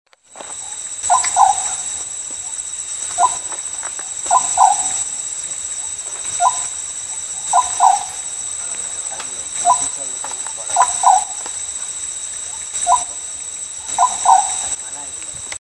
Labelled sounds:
Oriental Scops Owl (Otus sunia)
- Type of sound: call
- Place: Murbad, Thane, Maharashtra, India
- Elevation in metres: 70
- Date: 2016-04-24 03:00
- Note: Bird was calling from Moha tree (Madhuca Longifolia) in open area on edge of Hill forest which is mixture of deciduous and evergreen forest on slopes